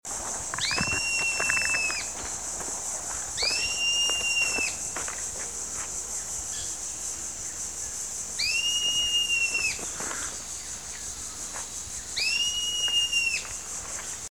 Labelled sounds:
Rusty-margined Flycatcher (Myiozetetes cayanensis)
- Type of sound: call
- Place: Summit Gardens, Panama
- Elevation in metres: 100
- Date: 2002-08-03